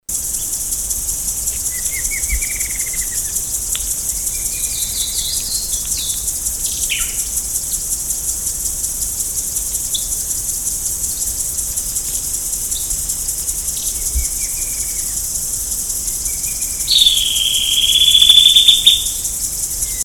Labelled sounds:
Lesser Woodcreeper (Xiphorhynchus fuscus)
- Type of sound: call, song
- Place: Puerto Canoas, Iguazú, Misiones, Argentina
- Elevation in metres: 220
- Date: 2005-01-24 13:00
- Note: the bird is calling at 16 sec. I think it could be an antbird. See discussion for identification